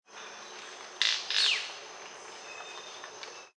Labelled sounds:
Orange-collared Manakin (Manacus aurantiacus)
- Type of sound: call
- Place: Carara NP area, Puntarenas, Costa Rica
- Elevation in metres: 10
- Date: 2010-03-23 06:00